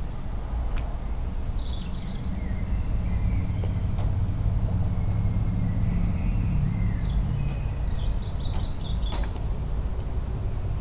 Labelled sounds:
European Robin (Erithacus rubecula)
- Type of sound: song